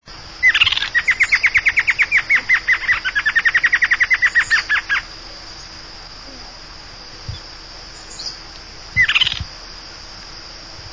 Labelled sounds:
Large-billed Antwren (Herpsilochmus longirostris)
- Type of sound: song
- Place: Catalão, Goiás State, Brazil
- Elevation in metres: 800
- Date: 2007-01-31 08:30